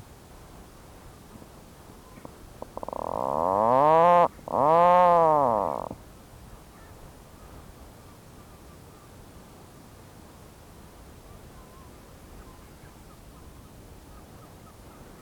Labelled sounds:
Atlantic Puffin (Fratercula arctica)
- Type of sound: call